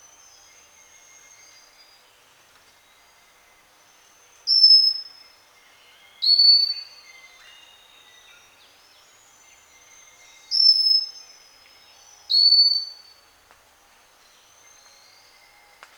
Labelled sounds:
Pygmy Cupwing (Pnoepyga pusilla)
- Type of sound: song